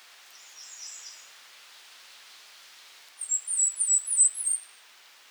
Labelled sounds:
Blackburnian Warbler (Setophaga fusca)
- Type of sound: song
- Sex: male
- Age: adult
- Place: Shenandoah NP, Lewis Mountain Campground, Page County, Virginia, United States
- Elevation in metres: 1100
- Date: 2023-05-19 13:38